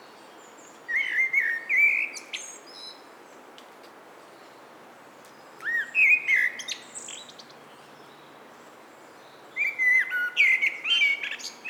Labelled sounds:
Common Blackbird (Turdus merula)
- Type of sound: song